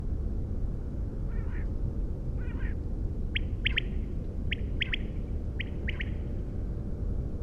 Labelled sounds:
Common Quail (Coturnix coturnix)
- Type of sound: nocturnal flight call
- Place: Bremerhaven, Bremen, Germany
- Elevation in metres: 10
- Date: 2022-06-10 03:00